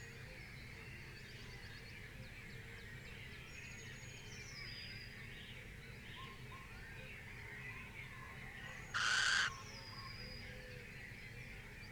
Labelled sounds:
Little Owl (Athene noctua)
- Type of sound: call